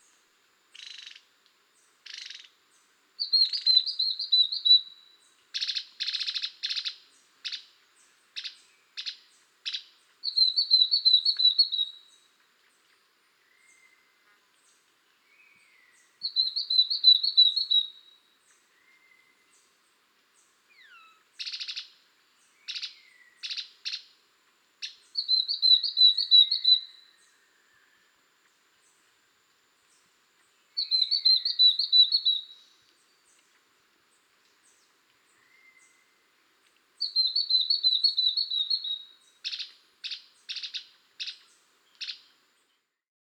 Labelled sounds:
Ferruginous-backed Antbird (Myrmoderus ferrugineus)